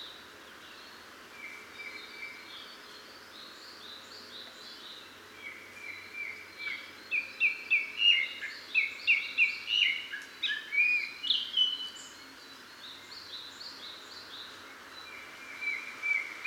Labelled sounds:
Japanese Thrush (Turdus cardis)
- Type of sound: song